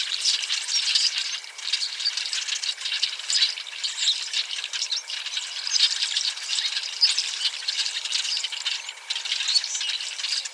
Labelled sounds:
Brewer's Blackbird (Euphagus cyanocephalus)